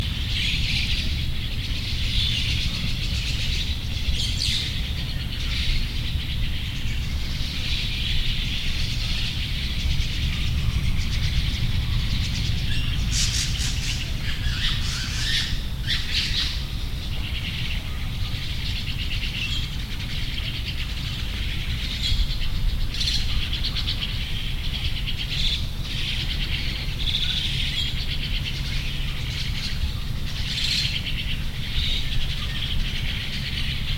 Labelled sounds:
Red-billed Starling (Spodiopsar sericeus)
- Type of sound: call
- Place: Hunan province Yueyang Dong Ting Lake, China
- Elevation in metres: 30
- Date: 2010-06-21